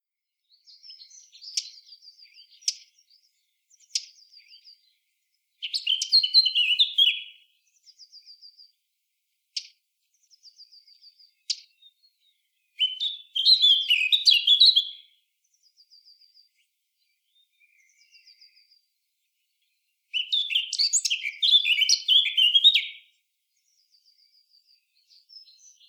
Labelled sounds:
Eurasian Blackcap (Sylvia atricapilla)
- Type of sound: call, song
- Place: Essen-Werden, Ruhrgebiet, Nordrhein-Westfalen, Germany
- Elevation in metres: 90
- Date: 2016-04-12 17:10